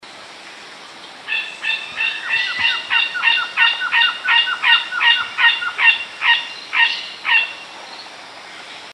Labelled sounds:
Sulphur-bellied Tyrant-Manakin (Neopelma sulphureiventer)
- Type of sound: alarm call
- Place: Rio Chandless, Parque Estadual Chandless, Manoel Urbano, Acre, Brazil
- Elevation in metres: 220
- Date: 2008-02-20 9:12